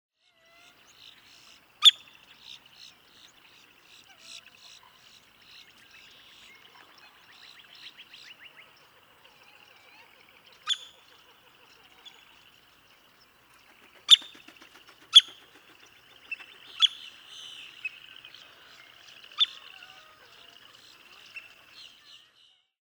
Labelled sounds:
Boat-tailed Grackle (Quiscalus major)
- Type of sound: call, flight call
- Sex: male
- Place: Viera Wetlands, Florida, United States
- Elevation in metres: 10
- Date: 2014-02-01 09:29
- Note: male is perched on top of a small tree and called twice in recording, and then it took off in flight and called more marsh habitat